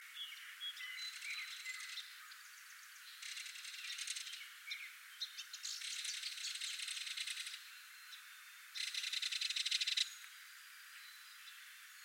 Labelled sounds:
Belted Kingfisher (Megaceryle alcyon)
- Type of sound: flight call
- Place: Peterborough, Peterborough County, Ontario, Canada
- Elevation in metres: 220
- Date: 2015-04-17 06:30